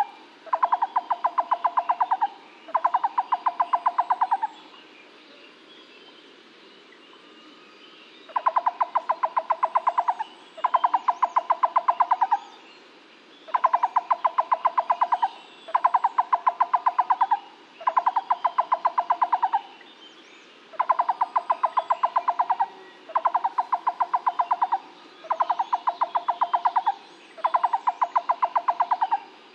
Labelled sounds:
Chinese Barbet (Psilopogon faber)
- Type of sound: song